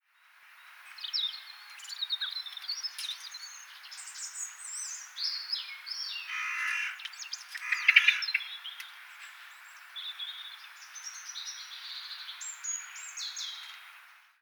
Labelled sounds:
Common Blackbird (Turdus merula)
- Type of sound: song
- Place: Zeist, Zeist, Utrecht, Netherlands
- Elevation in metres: 10
- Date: 2019-02-15 07:28
- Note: Audio: Olympus LS-12 Edit: Audacity: High-Pass Filter